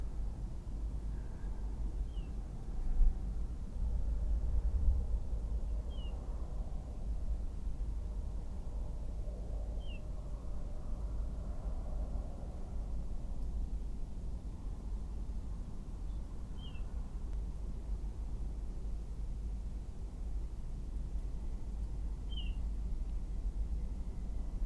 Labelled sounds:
Little Ringed Plover (Charadrius dubius)
- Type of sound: nocturnal flight call
- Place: Jarrow, County Durham, Great Britain, United Kingdom
- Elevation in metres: 30
- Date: 2020-06-27 02:51